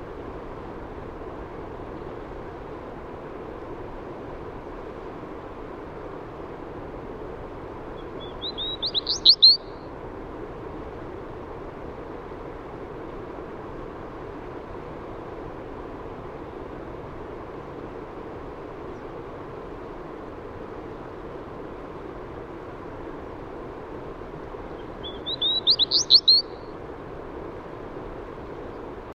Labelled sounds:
Smith's Longspur (Calcarius pictus)
- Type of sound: song